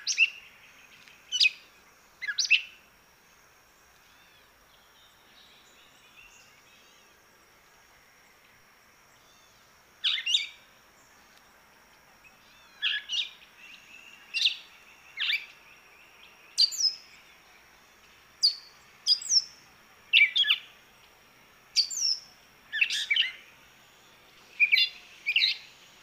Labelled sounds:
Grey Catbird (Dumetella carolinensis)